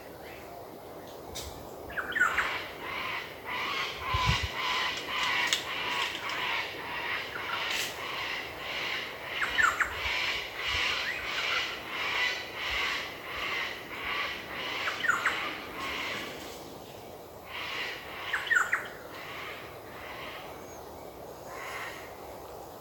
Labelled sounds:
Sulphur-crested Cockatoo (Cacatua galerita)
- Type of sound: call
- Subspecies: fitzroyi
- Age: adult
- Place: Moth Block (Casuarina Coastal Reserve Land Care Group) (near Tiwi), Darwin Municipality, Northern Territory, Australia
- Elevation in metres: 10
- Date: 2021-10-20 07:23